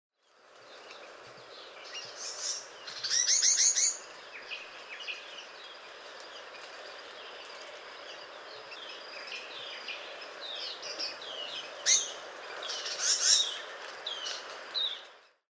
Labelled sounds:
Blue-mantled Crested Flycatcher (Trochocercus cyanomelas)
- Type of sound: call
- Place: Kurisa Moya, Tzaneen, Limpopo, South Africa
- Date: 2013-02-06 06:00